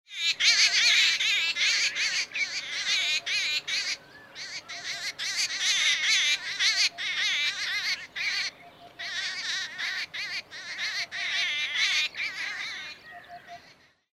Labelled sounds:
Large Grey Babbler (Argya malcolmi)